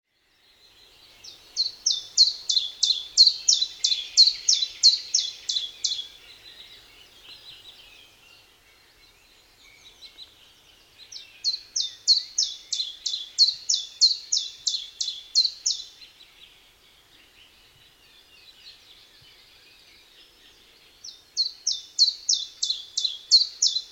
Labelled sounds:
Common Chiffchaff (Phylloscopus collybita)
- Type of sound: song
- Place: Östhammar, Uppsala län, Sweden
- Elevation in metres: 10
- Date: 2015-05-16 06:47